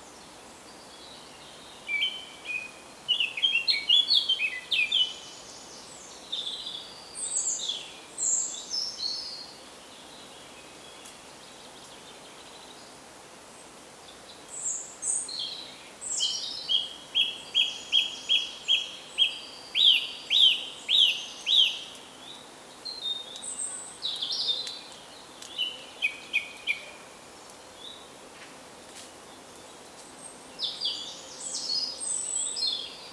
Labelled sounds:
Eurasian Blackcap (Sylvia atricapilla)
- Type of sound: song